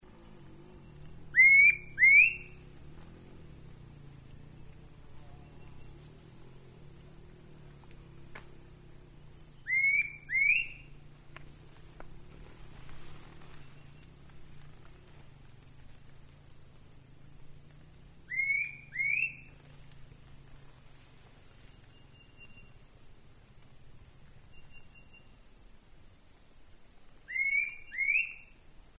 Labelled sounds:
Santa Marta Antpitta (Grallaria bangsi)
- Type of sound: song
- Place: San Lorenzo Ridge, Santa Marta Mountains, Colombia
- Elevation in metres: 2550
- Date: 2013-05-20 11:00